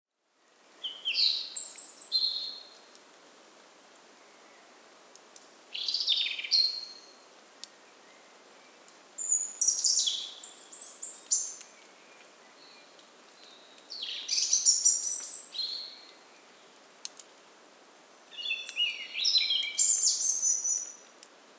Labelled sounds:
European Robin (Erithacus rubecula)
- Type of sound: song
- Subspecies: hyrcanus
- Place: Makarud, Mazandaran Province, Iran
- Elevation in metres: 1400
- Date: 2022-04-19 18:35